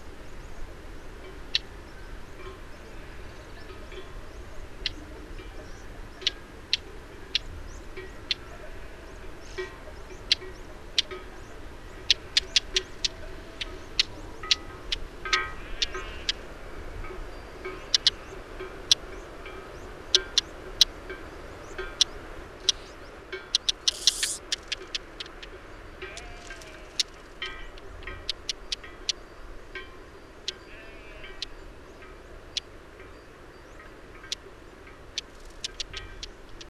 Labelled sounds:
Northern Wheatear (Oenanthe oenanthe)
- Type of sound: alarm call